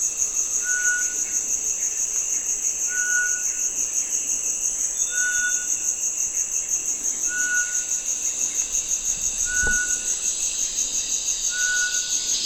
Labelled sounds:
White-tailed Alethe (Alethe diademata)
- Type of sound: song
- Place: Ankasa NR, Ghana
- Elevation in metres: 100
- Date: 2018-02-10 08:00